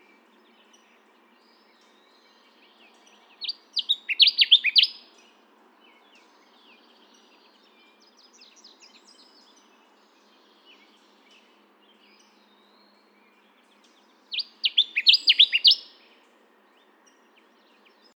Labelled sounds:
Connecticut Warbler (Oporornis agilis)
- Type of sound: song